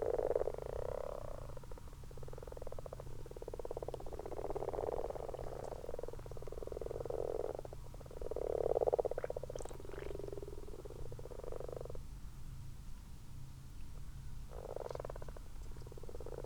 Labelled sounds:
Common Frog (Rana temporaria)
- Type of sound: advertisement call